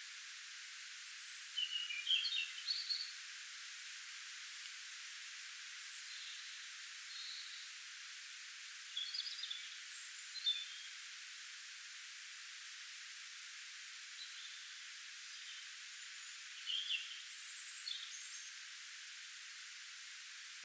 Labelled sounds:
European Robin (Erithacus rubecula)
- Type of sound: song